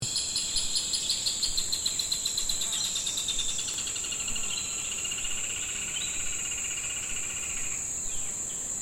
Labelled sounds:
Blue Malkoha (Ceuthmochares aereus)
- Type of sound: song
- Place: Lobeke National Park, trail to Gran Savana, third point, Cameroon
- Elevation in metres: 440
- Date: 2019-03-14 11:00
- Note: I heard a male on forest interior from canopy near to a chimpanzee nest. Recording distance was 25 meters